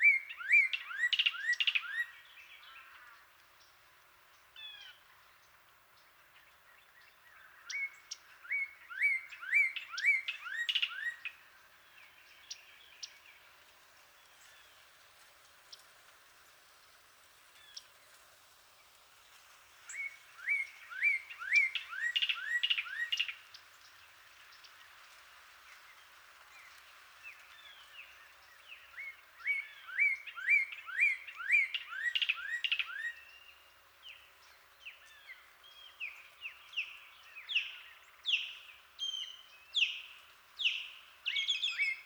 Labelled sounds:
Northern Cardinal (Cardinalis cardinalis)
- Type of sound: song